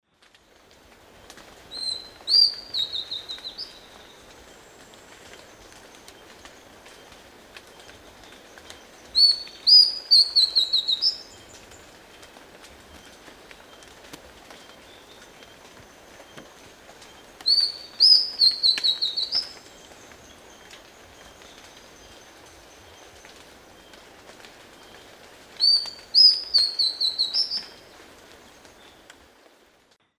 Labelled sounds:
Esmeraldas Antbird (Sipia nigricauda)
- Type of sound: song
- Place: Esmeraldas: El Cristal Alto, Río Pachamama valley, Ecuador
- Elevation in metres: 1250